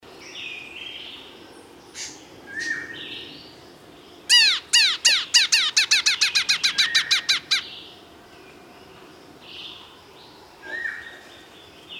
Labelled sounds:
Grey-hooded Flycatcher (Mionectes rufiventris)
- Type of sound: call, song
- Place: Serra da Cantareira, Guarulhos, Sao Paulo state, Brazil
- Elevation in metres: 950
- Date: 2000-10-21 11:15
- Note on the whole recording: Montane forest - same two birds recorded in XC283128, moving about in understory, 1-2m above ground